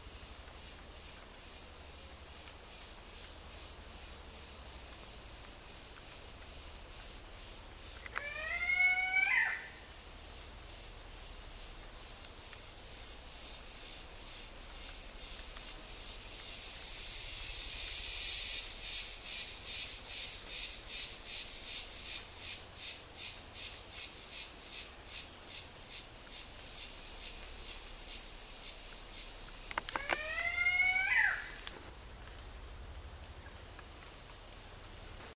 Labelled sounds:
Grey-headed Kite (Leptodon cayanensis)
- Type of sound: call